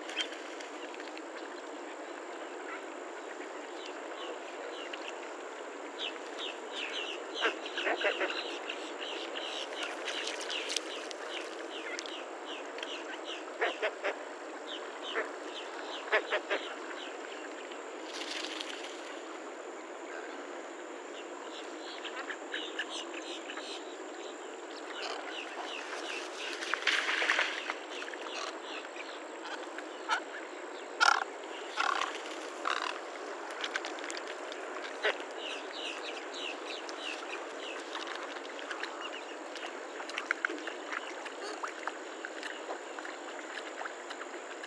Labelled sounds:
Roseate Spoonbill (Platalea ajaja)
- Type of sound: call